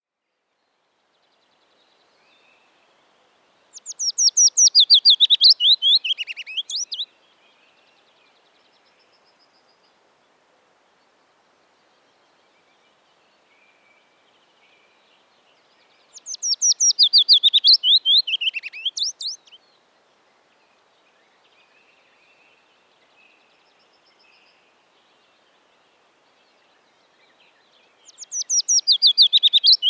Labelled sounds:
Willow Warbler (Phylloscopus trochilus)
- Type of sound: song
- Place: Vihtra, Põhja-Pärnumaa Rural Municipality, Pärnu County, Estonia
- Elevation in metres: 40
- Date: 2022-05-23 06:00